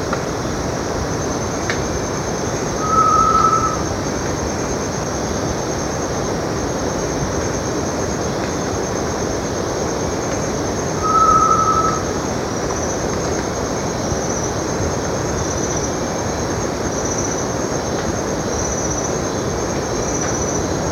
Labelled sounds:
Grey Tinamou (Tinamus tao)
- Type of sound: female song